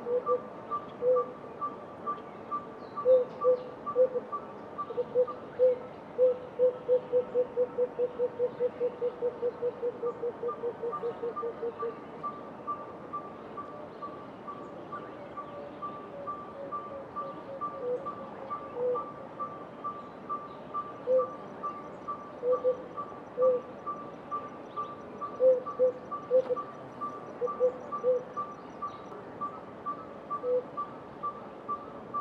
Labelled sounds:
Tambourine Dove (Turtur tympanistria)
- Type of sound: call